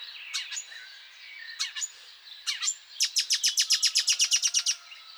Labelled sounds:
White-throated Towhee (Melozone albicollis)
- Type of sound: dawn song
- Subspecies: albicollis
- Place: Oaxaca, San Augustin Etla, terreno de Golf, Mexico
- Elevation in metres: 1700
- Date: 2023-06-28 05:30